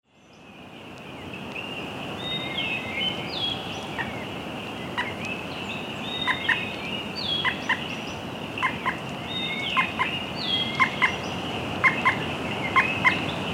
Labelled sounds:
Blackish Tapaculo (Scytalopus latrans)
- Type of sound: song
- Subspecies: subcinereus
- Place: Azuay: Cañayacu 7 km NNE Chaucha, Ecuador
- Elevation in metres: 3350
- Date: 1995-02-10 06:05